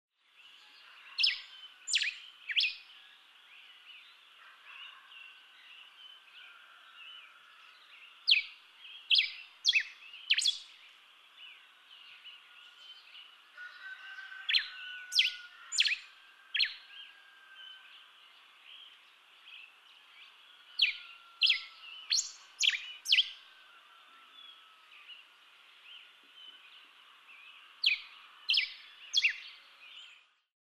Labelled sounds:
Diuca Finch (Diuca diuca)
- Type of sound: song
- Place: Vilches area, VII Región, Chile
- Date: 2018-12-01 05:30